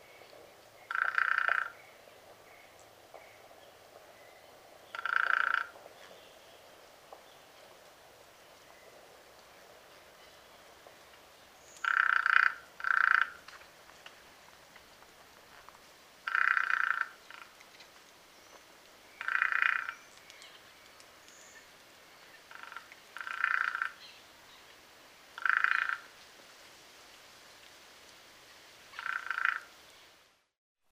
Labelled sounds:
Chestnut Piculet (Picumnus cinnamomeus)